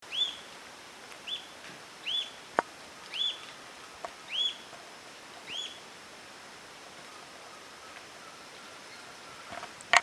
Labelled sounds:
Olivaceous Woodcreeper (Sittasomus griseicapillus)
- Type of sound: call
- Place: Borebi, São Paulo, Brazil
- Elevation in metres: 700
- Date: 2013-05-10 07:00